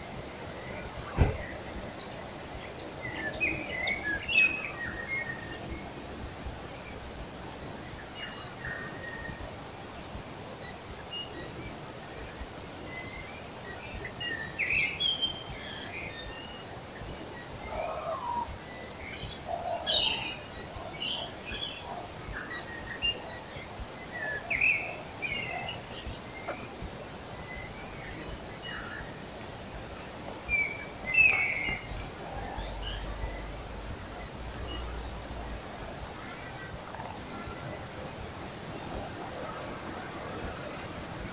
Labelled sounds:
Common Blackbird (Turdus merula)